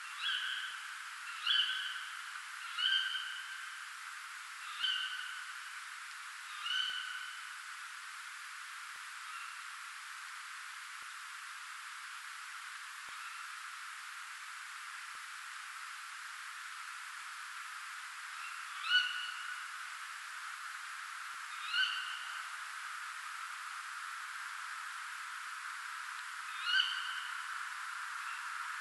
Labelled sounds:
Tawny Owl (Strix aluco)
- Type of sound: call